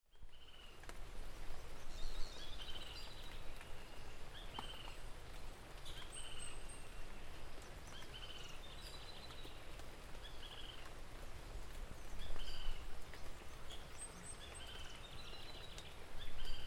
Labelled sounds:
Dark-breasted Spinetail (Synallaxis albigularis)
- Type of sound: song
- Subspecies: albigularis
- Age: adult
- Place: Tundayme (Valle del Quimi), El Pangui, Zamora Chinchipe, Ecuador
- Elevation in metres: 1000
- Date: 2021-06-15 09:00